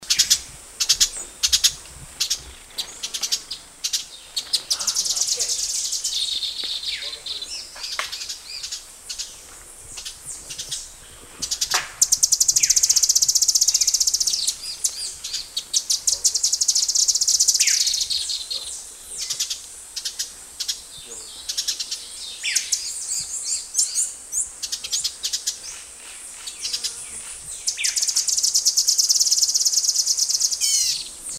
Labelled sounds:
Golden-hooded Tanager (Stilpnia larvata)
- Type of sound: call, song
- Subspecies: franciscae
- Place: Rincon, Puntarenas, Costa Rica
- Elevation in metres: 0
- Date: 2012-07-03
- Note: Two birds on the slope above the mangroves after playback of XC101414